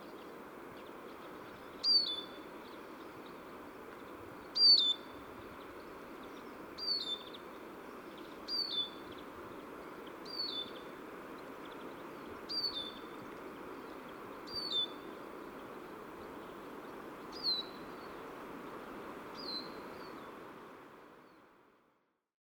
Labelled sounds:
Eurasian Siskin (Spinus spinus)
- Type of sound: call